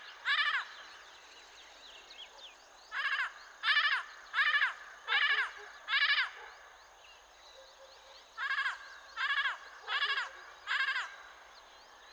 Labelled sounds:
Yellow-headed Amazon (Amazona oratrix)